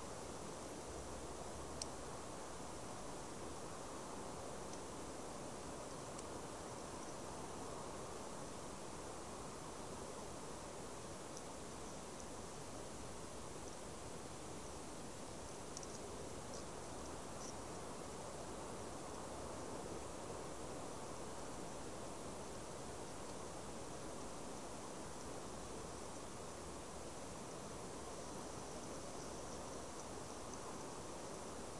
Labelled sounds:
Cetti's Warbler (Cettia cetti)
- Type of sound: song